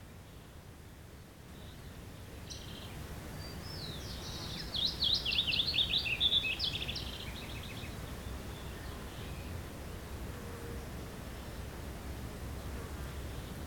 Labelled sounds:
Southern Yellowthroat (Geothlypis velata)
- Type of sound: song
- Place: Victoria, Entre Ríos, Argentina
- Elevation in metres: 10
- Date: 2021-10-30 10:30